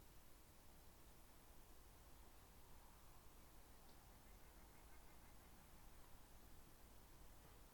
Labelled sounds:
Common Shelduck (Tadorna tadorna)
- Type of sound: flight call, nocturnal flight call
- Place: City of Canterbury (near Whitstable), Kent, England, United Kingdom
- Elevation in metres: 10
- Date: 2022-04-05 22:30